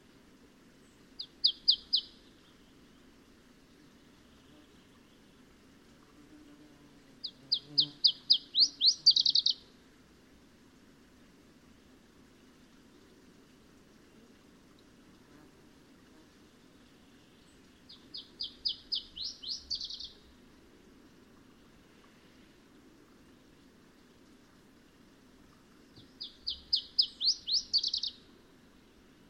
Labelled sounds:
Iberian Chiffchaff (Phylloscopus ibericus)
- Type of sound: song